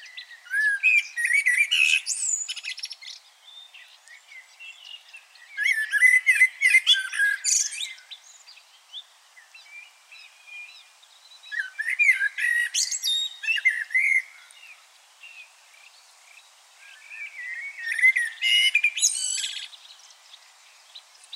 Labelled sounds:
Common Blackbird (Turdus merula)
- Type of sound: song